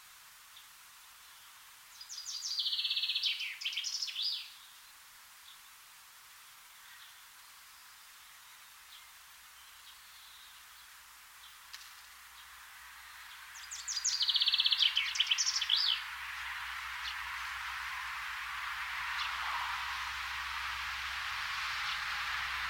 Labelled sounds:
Common Chaffinch (Fringilla coelebs)
- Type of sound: song